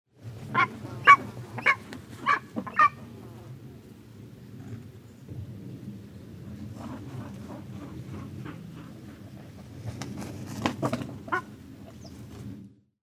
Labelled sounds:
Eastern Imperial Eagle (Aquila heliaca)
- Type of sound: call, flight call, wings
- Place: Bács-Kiskun, Hungary
- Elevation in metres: 110
- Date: 2020-08-15 09:00